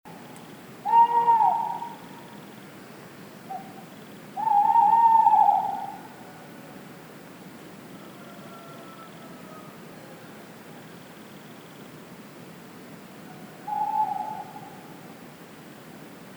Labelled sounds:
Tawny Owl (Strix aluco)
- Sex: female, male
- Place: Chã, Montalegre, Vila Real, Portugal
- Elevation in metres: 850
- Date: 2015-08-28 05:30